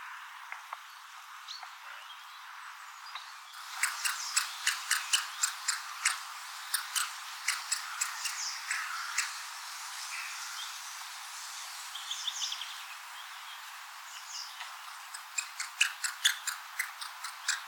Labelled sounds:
Reeves's Pheasant (Syrmaticus reevesii)
- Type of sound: song